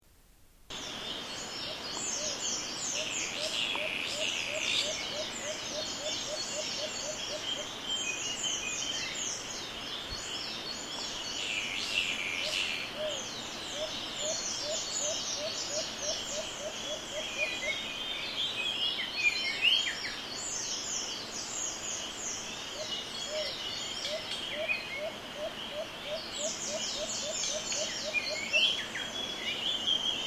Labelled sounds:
White-eared Brown Dove (Phapitreron leucotis)
- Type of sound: song
- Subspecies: nigrorum
- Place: Negros; Mt. Canlaon, Philippines
- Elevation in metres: 900
- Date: 2010-04-30
- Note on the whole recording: Previously published on AVoCet as AV10720. Certainty: 100%. ID determined by: not seen; familiar. GPS: estimate from Google Earth